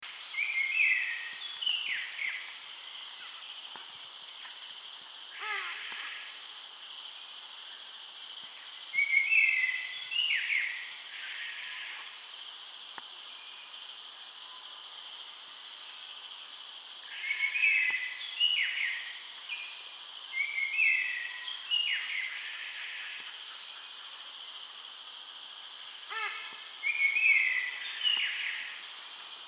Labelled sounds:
Orange Ground Thrush (Geokichla gurneyi)
- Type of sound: song
- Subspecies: otomitra
- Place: Uluguru Mts. Above Tegetero Mission, Tanzania
- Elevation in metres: 1300
- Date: 2017-10-12 11:39